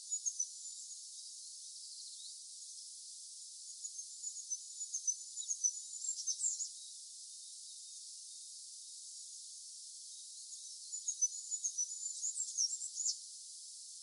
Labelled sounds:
Goldcrest (Regulus regulus)
- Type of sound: song